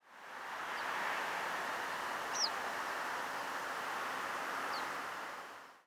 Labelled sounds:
Western Yellow Wagtail (Motacilla flava)
- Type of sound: nocturnal flight call
- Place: Tarnos, Landes, Nouvelle-Aquitaine, France
- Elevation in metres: 40
- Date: 2020-09-11 06:44
- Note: iberiae? Filters used : high pass filter : 2000 kHz - 12 dB, amplify : 10 dB, fade in, fade out